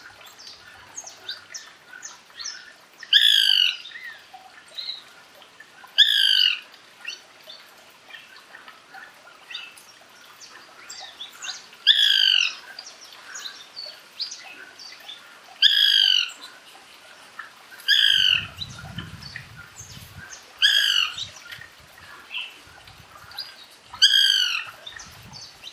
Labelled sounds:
White Woodpecker (Melanerpes candidus)
- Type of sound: alarm call